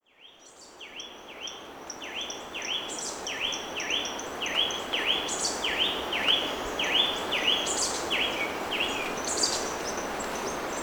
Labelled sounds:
Ochre-breasted Tanager (Chlorothraupis stolzmanni)
- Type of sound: call, dawn song
- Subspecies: dugandi
- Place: Reserva Natural río Ñambí, Vereda el Barro, Altaquer, Barbacoas, Nariño., Colombia
- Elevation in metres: 1350
- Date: 2014-01-27 06:47